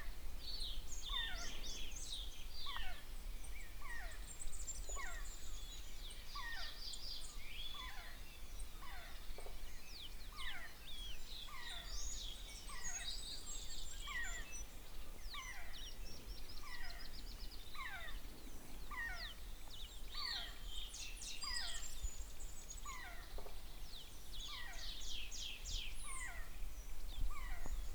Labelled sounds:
Powerful Woodpecker (Campephilus pollens)
- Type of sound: call